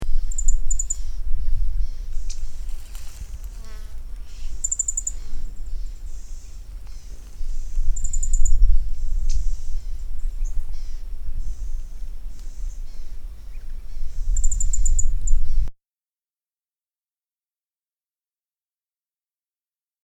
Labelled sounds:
Cinnamon-tailed Sparrow (Peucaea sumichrasti)
- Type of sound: alarm call
- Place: PM Mexico Santa Maria Xadani, Oaxaca, isthmus
- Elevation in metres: 15
- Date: 2010-12-12 17:40